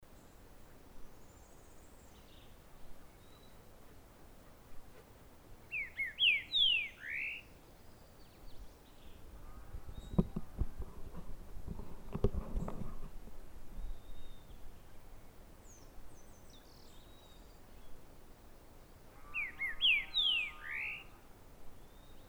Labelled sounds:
Green-winged Saltator (Saltator similis)
- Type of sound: song
- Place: Estancia San Simon (ruta 174), Santo Tome, Corrientes, Argentina
- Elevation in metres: 50
- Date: 2011-09-07